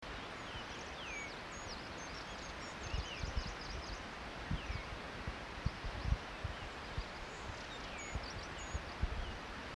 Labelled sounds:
White-throated Redstart (Phoenicurus schisticeps)
- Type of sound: subsong
- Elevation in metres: 3188
- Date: 2010-05-07 10:00
- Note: Very soft song, clearest at end